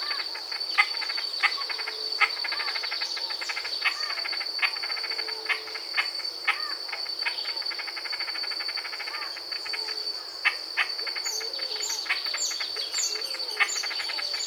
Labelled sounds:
Henna-capped Foliage-gleaner (Clibanornis rectirostris)